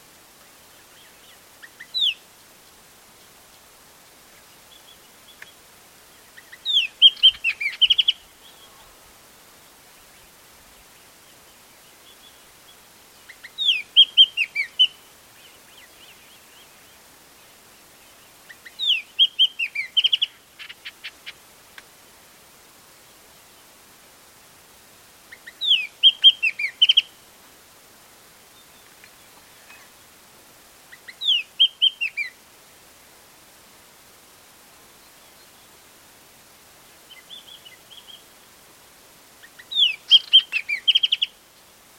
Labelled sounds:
Chestnut-vented Warbler (Curruca subcoerulea)
- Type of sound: song